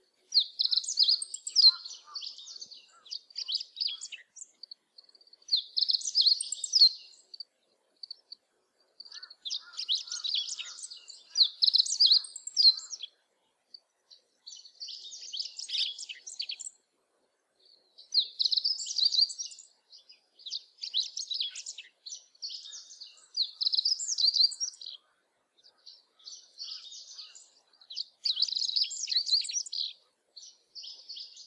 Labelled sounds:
Meadow Bunting (Emberiza cioides)
- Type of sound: song